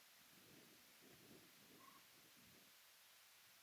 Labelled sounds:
Common Moorhen (Gallinula chloropus)
- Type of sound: nocturnal flight call
- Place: Augan, Morbihan, Bretagne, France
- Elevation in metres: 90
- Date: 2020-03-28 01:00